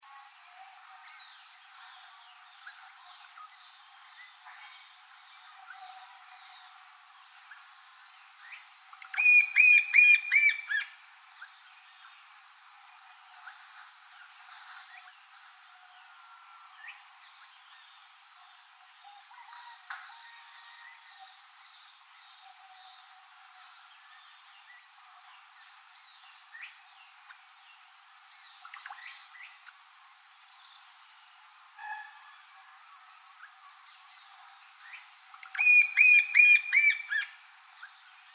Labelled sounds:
Cream-colored Woodpecker (Celeus flavus)
- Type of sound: call
- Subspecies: flavus
- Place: Finca San Jorge, Morelia/Caquetá, Colombia
- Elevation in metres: 240
- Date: 2021-03-07 08:30